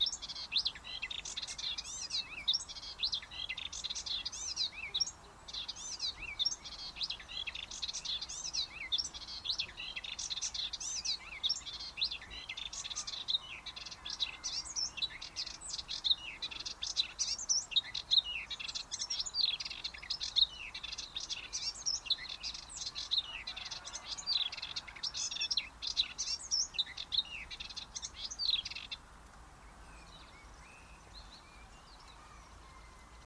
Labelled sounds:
Melodious Warbler (Hippolais polyglotta)
- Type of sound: song